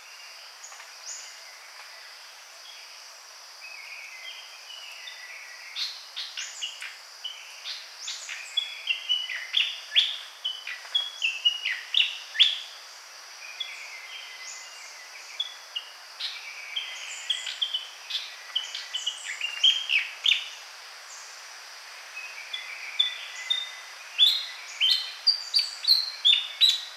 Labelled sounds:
Philippine Pied Fantail (Rhipidura nigritorquis)
- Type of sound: song